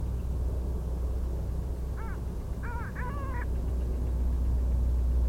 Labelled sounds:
Long-tailed Duck (Clangula hyemalis)
- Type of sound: nocturnal flight call
- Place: Cavan-Monaghan (near Millbrook), Peterborough County, Ontario, Canada
- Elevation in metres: 240
- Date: 2021-11-03 21:00
- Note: Millbrook Nocturnal Flight Call Station